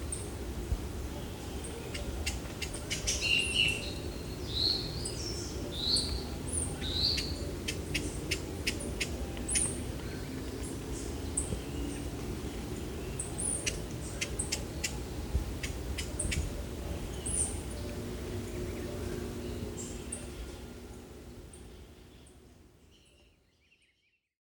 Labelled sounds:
Red-crowned Ant Tanager (Habia rubica)
- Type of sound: call